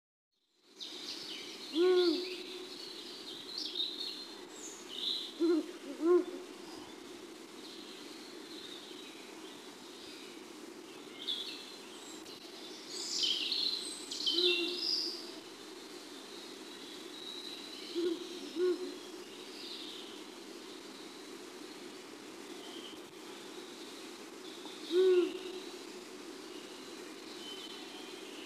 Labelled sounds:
Ural Owl (Strix uralensis)
- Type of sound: call
- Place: Konjic (near Radešine), Hercegovačko-neretvanski kanton, Federacija Bosne i Hercegovine, Bosnia Herzegovina
- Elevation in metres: 400
- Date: 2008-06-12 02:30